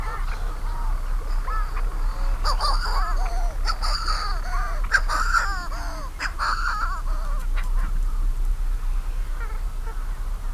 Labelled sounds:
Manx Shearwater (Puffinus puffinus)
- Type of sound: flight call
- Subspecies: puffinus
- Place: Marloes and St. Brides, Pembrokeshire, Wales, United Kingdom
- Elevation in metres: 30
- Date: 2016-05-16 04:05